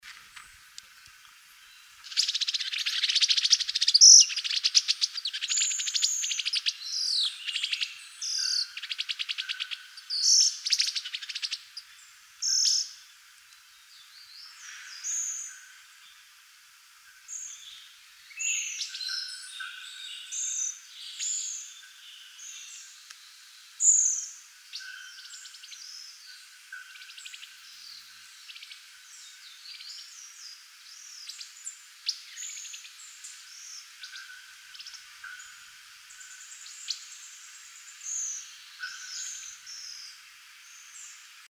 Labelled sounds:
Olive-green Tanager (Orthogonys chloricterus)
- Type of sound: song
- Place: Estação Ecológica de Bananal, Bananal, São Paulo, Brazil
- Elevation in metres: 1400
- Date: 2016-06-12 09:10